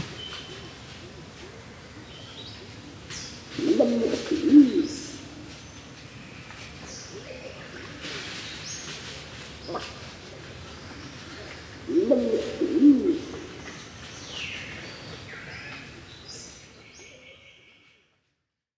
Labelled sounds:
Wompoo Fruit Dove (Ptilinopus magnificus)
- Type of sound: song